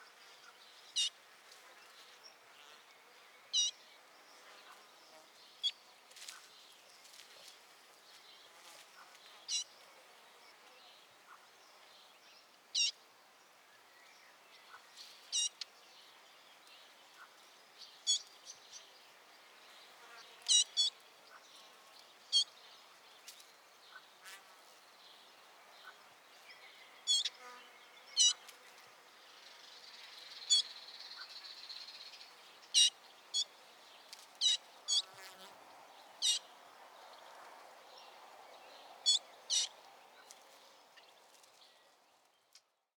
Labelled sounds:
Eurasian Blackcap (Sylvia atricapilla)
- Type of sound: call
- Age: juvenile
- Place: Chassey, Côte-d'Or, Bourgogne-Franche-Comté, France
- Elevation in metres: 320
- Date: 2021-06-29 13:20